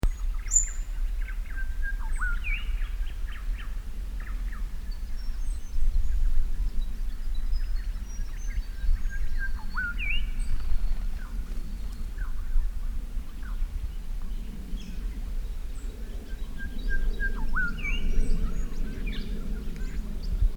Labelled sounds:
Grey Shrikethrush (Colluricincla harmonica)
- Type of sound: song
- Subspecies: harmonica
- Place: Mogo Creek, Yengo National Park, New South Wales, Australia
- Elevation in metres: 240